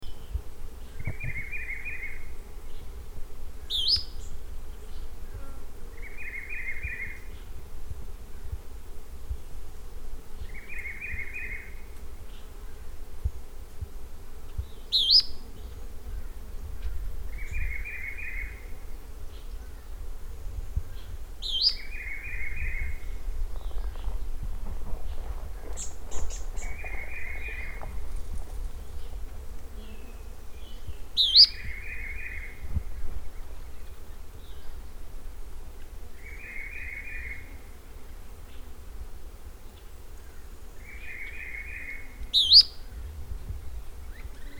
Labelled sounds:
Greenish Elaenia (Myiopagis viridicata)
- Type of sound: song
- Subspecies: viridicata
- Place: Forestal Belga (Cruce Caballero), San Pedro, Misiones, Argentina
- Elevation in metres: 420
- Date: 2019-10-11 10:00
- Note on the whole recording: BLL515-70 "AVES ARGENTINAS/AOP Inventario Fauna"